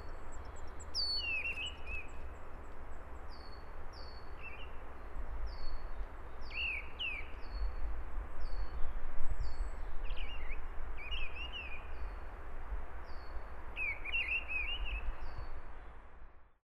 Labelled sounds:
Mistle Thrush (Turdus viscivorus)
- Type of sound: song